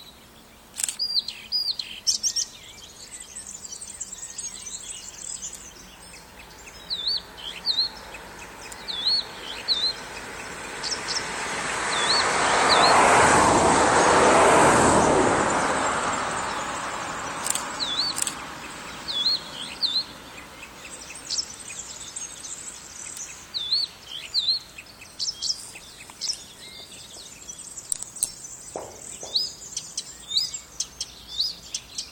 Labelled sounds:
Blyth's Reed Warbler (Acrocephalus dumetorum)
- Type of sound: song